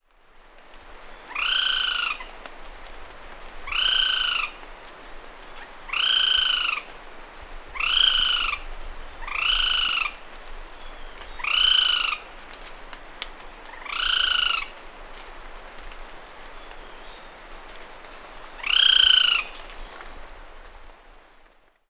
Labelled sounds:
Pale-bellied Tapaculo (Scytalopus griseicollis)
- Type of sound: song
- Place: Iguaque, Colombia
- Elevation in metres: 2600